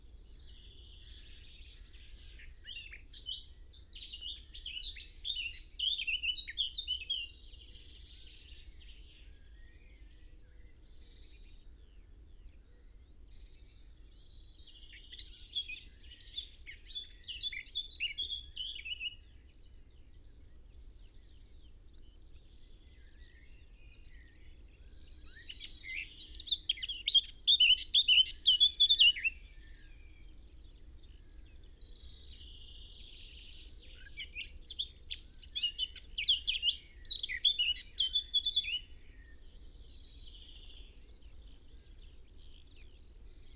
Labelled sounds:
Eurasian Blackcap (Sylvia atricapilla)
- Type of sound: song
- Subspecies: atricapilla
- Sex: male
- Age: adult
- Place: Ryedale District, (near Helperthorpe), North Yorkshire, England, United Kingdom
- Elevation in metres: 80
- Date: 2019-06-27 07:24